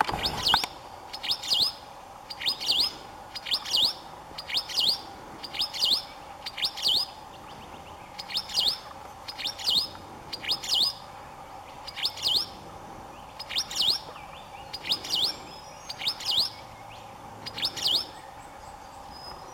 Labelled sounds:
White-eared Monarch (Carterornis leucotis)
- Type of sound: call